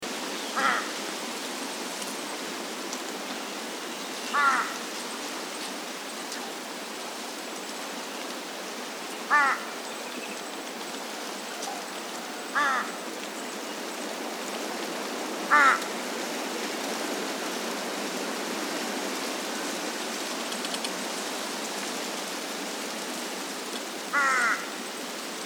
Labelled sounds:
Large-billed Crow (Corvus macrorhynchos)
- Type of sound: call
- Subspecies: macrorhynchos
- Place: Leti Moa Lakor, Maluku Barat Daya, Maluku, Indonesia
- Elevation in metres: 90
- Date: 2013-10-23 17:01
- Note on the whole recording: [Supposedly the nominate subspecies on this island]